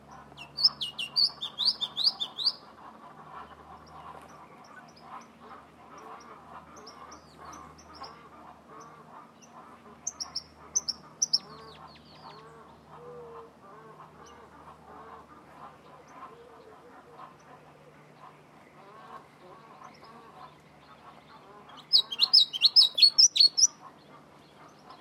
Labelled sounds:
Yellow-throated Woodland Warbler (Phylloscopus ruficapilla)
- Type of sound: song
- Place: Port Alfred, Western District, Eastern Cape, South Africa
- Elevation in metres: 40
- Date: 2018-07-07 12:00
- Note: Bird singing in a forest canopy in mid winter while foraging for insects